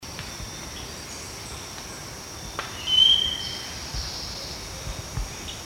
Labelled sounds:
Grey-tailed Piha (Snowornis subalaris)
- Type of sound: call
- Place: Napo: Napo Galeras, Ecuador
- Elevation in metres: 1175
- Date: 2005-09-29 07:40